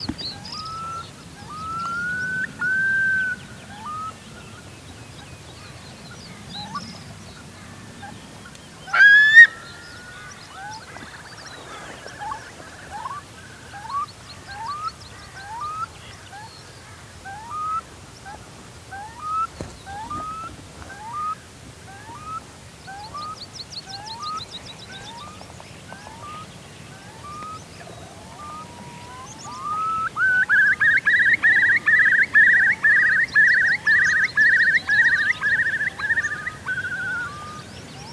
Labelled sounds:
Eurasian Curlew (Numenius arquata)
- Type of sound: song
- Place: Arrondissement Antwerpen (near Kalmthout), Antwerp, Flanders, Belgium
- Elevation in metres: 20
- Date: 2023-03-19 09:00